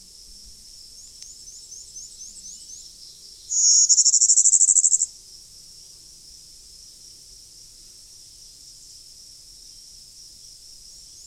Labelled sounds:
Golden-winged Warbler (Vermivora chrysoptera)
- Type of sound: song